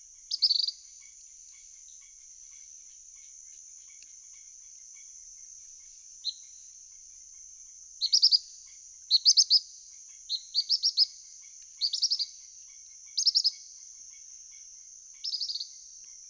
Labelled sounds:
Tropical Kingbird (Tyrannus melancholicus)
- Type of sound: song
- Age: adult
- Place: Ventanilla, Mazunte, Santa María Tonameca, Oaxaca, Mexico
- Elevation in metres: 60
- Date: 2021-01-12 08:30